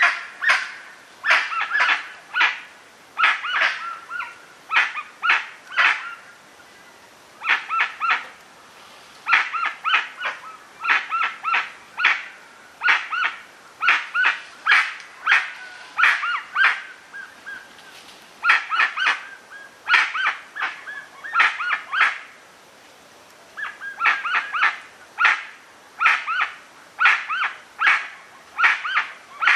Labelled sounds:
Yungas Guan (Penelope bridgesi)